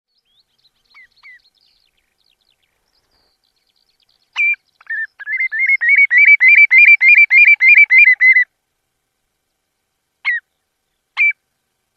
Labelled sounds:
Common Redshank (Tringa totanus)
- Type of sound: call, song
- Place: Coastal meadows near Põgari-Sassi, Estonia
- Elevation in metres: 0
- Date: 2018-06-09 19:00
- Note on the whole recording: Landing nearby and leaving. Recorded from webcam coastal meadows Põgari-Sassi, Estonia